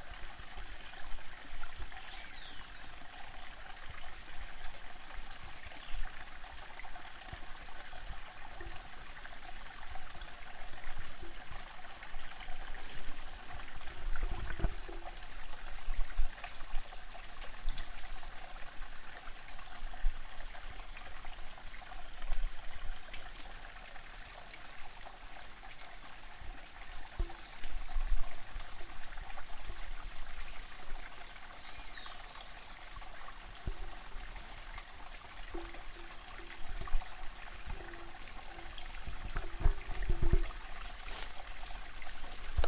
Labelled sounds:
Grey-breasted Wood Wren (Henicorhina leucophrys)
- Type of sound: song